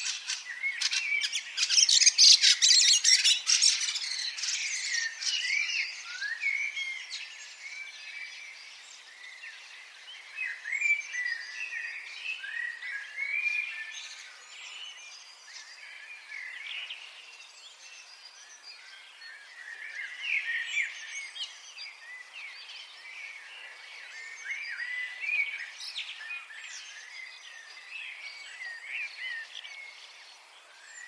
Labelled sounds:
Fieldfare (Turdus pilaris)